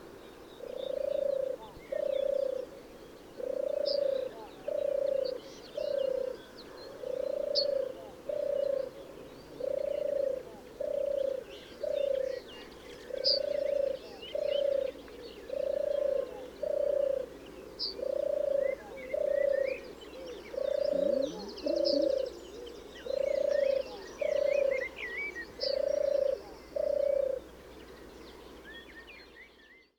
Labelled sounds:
European Turtle Dove (Streptopelia turtur)
- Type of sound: song
- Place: Kelling Heath, Norfolk, United Kingdom
- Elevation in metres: 30
- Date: 2013-07-09 06:26